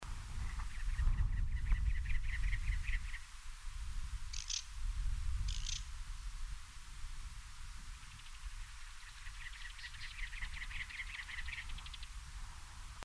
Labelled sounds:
Cactus Wren (Campylorhynchus brunneicapillus)
- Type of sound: call, song
- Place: Lake Pleasent, Maricopa County, Arizona, United States
- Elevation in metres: 550
- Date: 2016-08-13 06:00